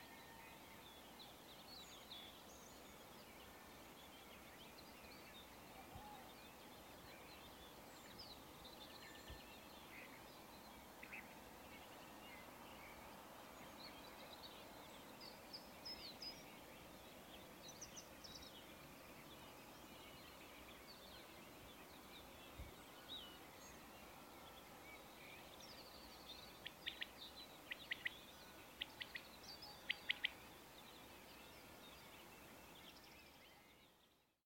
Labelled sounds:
Common Quail (Coturnix coturnix)
- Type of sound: song